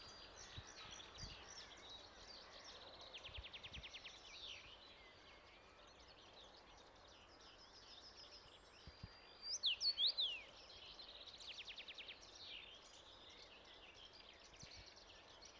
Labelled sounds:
Common Rosefinch (Carpodacus erythrinus)
- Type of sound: song